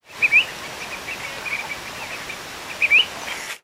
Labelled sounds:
Spotted Redshank (Tringa erythropus)
- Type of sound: call
- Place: Gmina Przemków (near Przemków), polkowicki, Województwo dolnośląskie, Poland
- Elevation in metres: 130
- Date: 2019-09-21 18:00
- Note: Comments: None. Recording modifications: High-pass filter 1000 Hz, 6.0 db. Normalized (DC offset, peak amplitude to -0.5 dB). Modified using Audacity. Recorded using Huawei P30 Lite. Habitat (inc. vegetation and level): Fish pond surrounded by a lush reed-bed. Behaviour: N/A. Sex (with ID cues): N/A. Weather and other conditions: Clear evening. Comments on other birds: N/A